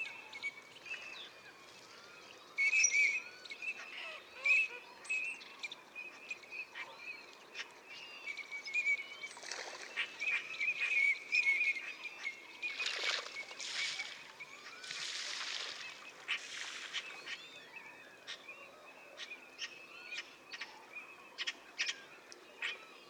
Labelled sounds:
Eurasian Teal (Anas crecca)